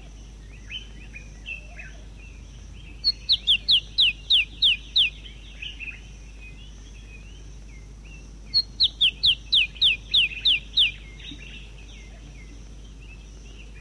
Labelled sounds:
Splendid Sunbird (Cinnyris coccinigastrus)
- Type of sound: song